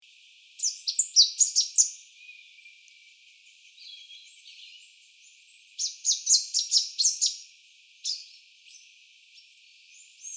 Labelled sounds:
Chestnut-capped Warbler (Basileuterus delattrii)
- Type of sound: song
- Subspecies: mesochrysus
- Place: Parque Natural Gallineral, San Gil, Santander, Colombia
- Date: 2008-08-02 09:20